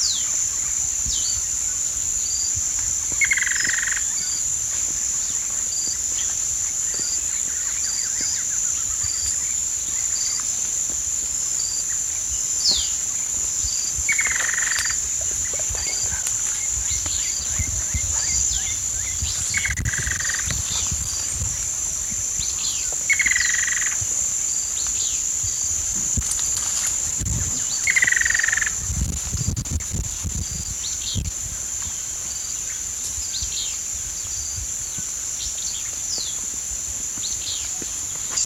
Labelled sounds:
Black-and-white Antbird (Myrmochanes hemileucus)
- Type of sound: song